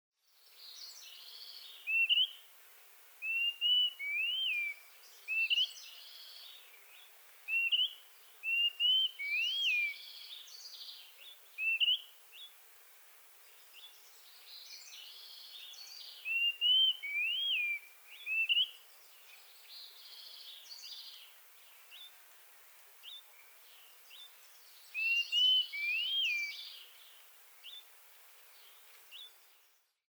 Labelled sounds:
Greater Pewee (Contopus pertinax)
- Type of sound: song
- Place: Madera Canyon, Santa Cruz Co., Arizona, United States
- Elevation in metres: 1500
- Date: 2013-04-29 13:21